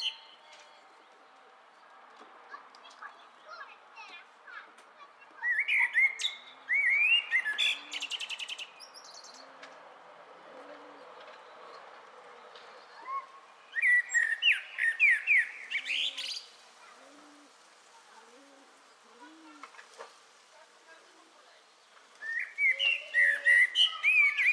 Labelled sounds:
Common Blackbird (Turdus merula)
- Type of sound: song